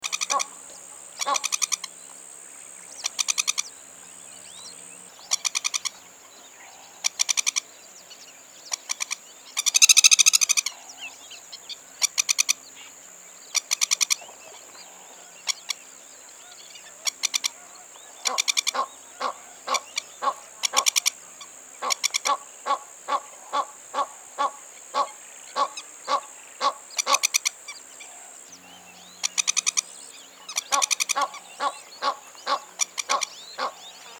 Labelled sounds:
Long-toed Lapwing (Vanellus crassirostris)
- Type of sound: call
- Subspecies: crassirostris
- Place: Lake Manyara National Park, road loop to lake, Babati, Arusha, Tanzania
- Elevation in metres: 950
- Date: 2017-10-31 10:03